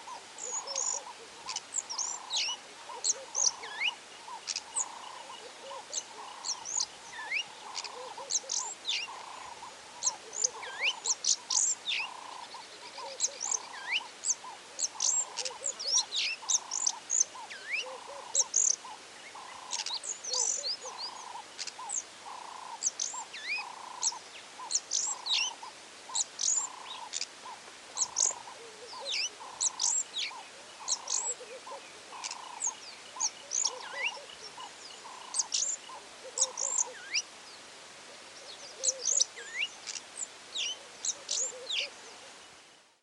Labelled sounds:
Fiscal Flycatcher (Melaenornis silens)
- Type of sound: song